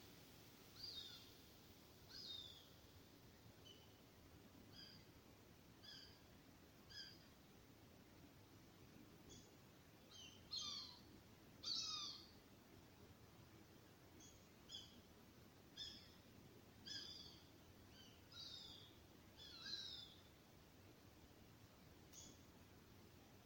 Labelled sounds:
Cooper's Hawk (Accipiter cooperii)
- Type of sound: call
- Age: juvenile
- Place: Saint-Bruno-de-Montarville, La Vallée-du-Richelieu, Québec, Canada
- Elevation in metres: 70
- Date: 2019-07-26 17:55